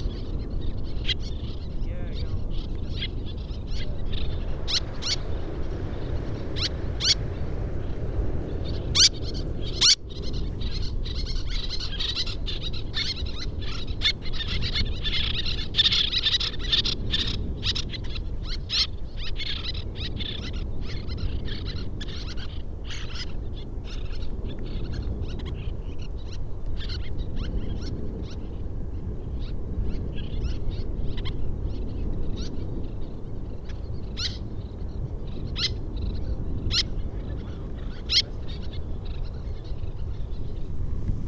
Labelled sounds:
Little Tern (Sternula albifrons)
- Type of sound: flight call